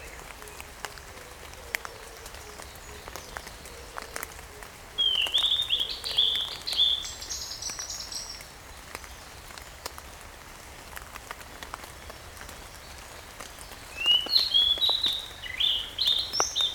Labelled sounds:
Blue-and-white Flycatcher (Cyanoptila cyanomelana)
- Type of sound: song